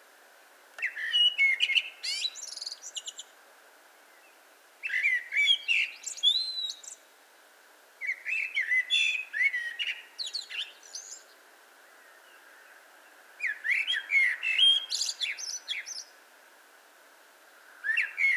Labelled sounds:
Common Blackbird (Turdus merula)
- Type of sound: song